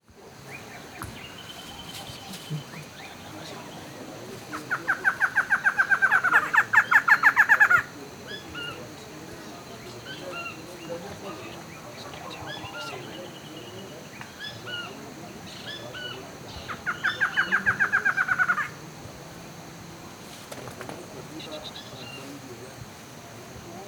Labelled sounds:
Bar-crested Antshrike (Thamnophilus multistriatus)
- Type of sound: song
- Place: Vereda El cobre, El Peñón, Cundinamarca, Colombia
- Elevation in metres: 1500
- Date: 2021-05-08 13:40